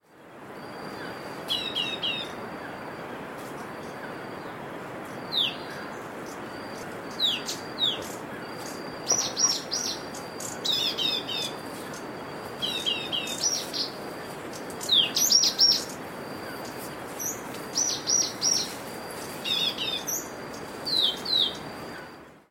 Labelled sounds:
Orange-bellied Euphonia (Euphonia xanthogaster)
- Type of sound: song
- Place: La Mucuy, Merida, Venezuela
- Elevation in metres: 2000
- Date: 2001-10-13 00:00